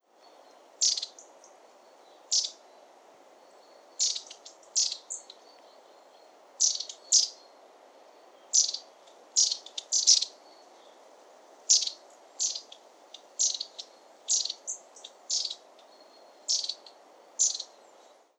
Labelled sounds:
Long-tailed Tit (Aegithalos caudatus)
- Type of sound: call
- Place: Holmögadd, Västerbottens län, Sweden
- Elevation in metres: 0
- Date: 2019-09-28 08:00